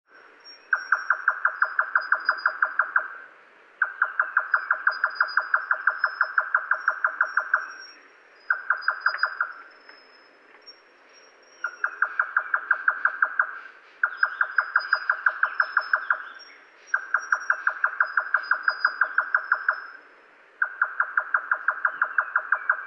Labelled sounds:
Grey Nightjar (Caprimulgus jotaka)
- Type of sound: call, song
- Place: Eagle Nest, Lama camp area, Arrunachal Pradesh, India
- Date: 2018-03-30 05:15